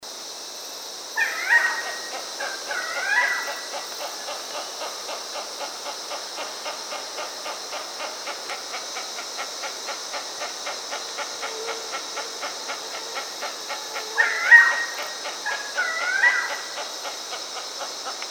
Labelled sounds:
Melanesian Megapode (Megapodius eremita)
- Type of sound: song
- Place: near Hambere, Kolombangara, New Georgia Group, Western Province, Solomon Islands
- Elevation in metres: 10
- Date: 2015-09-08 06:25